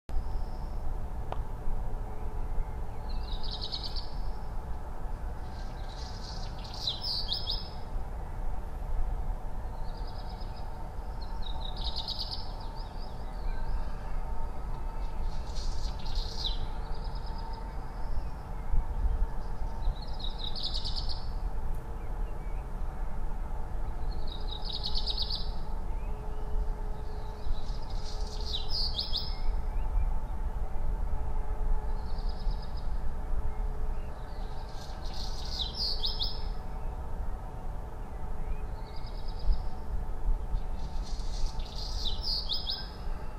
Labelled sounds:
Black Redstart (Phoenicurus ochruros)
- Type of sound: song
- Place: Dahme-Spreewald ( Heidesee, Friedrichshof), Brandenburg, Germany
- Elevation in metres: 40
- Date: 2013-06-28 04:00